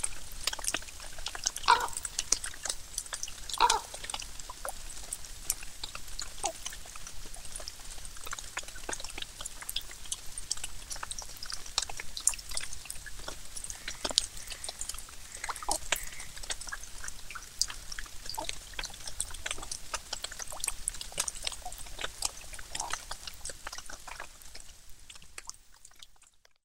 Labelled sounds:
Northern Raven (Corvus corax)
- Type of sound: call